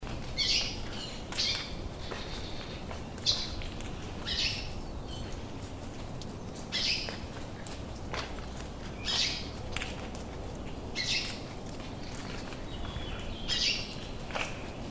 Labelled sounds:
Eurasian Crag Martin (Ptyonoprogne rupestris)
- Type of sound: flight call
- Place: El Bruc_Cova de l'Arcada, Anoia, Catalunya, Spain
- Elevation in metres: 600
- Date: 2010-03-20 9:30
- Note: 2-3 ind in a cave where they prob. nest. Background sound: drops of water